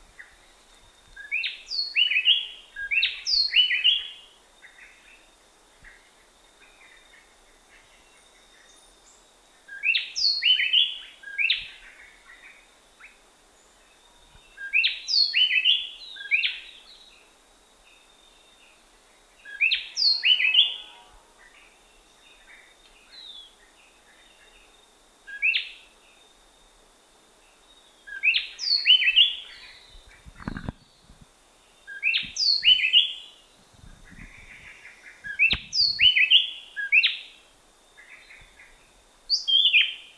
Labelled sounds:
Grey-breasted Wood Wren (Henicorhina leucophrys)
- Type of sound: song